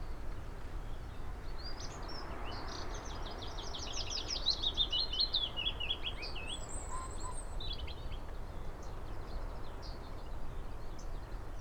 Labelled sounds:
Willow Warbler (Phylloscopus trochilus)
- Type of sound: song